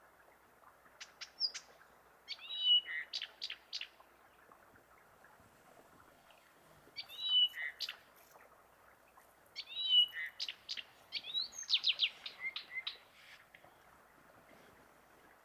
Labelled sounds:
Blyth's Reed Warbler (Acrocephalus dumetorum)
- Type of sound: song